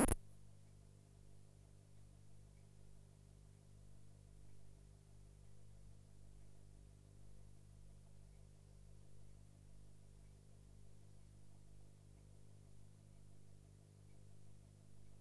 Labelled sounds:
Poecilimon lodosi
- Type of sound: calling song